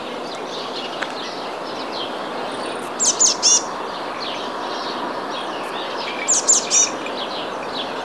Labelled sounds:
Eurasian Blue Tit (Cyanistes caeruleus)
- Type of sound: call
- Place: Great Britain (near Saint Mellons), Cardiff, Wales, United Kingdom
- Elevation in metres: 10
- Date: 2021-01-25 11:15
- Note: Unmodified. Habitat: singing from top of tree, approx 400m from a lake. Behaviour: Call. Plumage, age, sex and condition unknown (bird unseen). Sex unknown (bird unseen). Light/conditions: Dry and clear